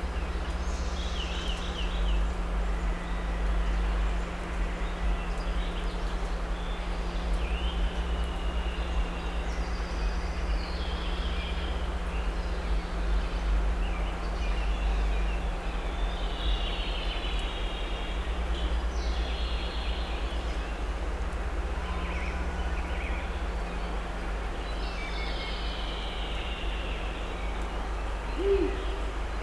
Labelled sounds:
Ural Owl (Strix uralensis)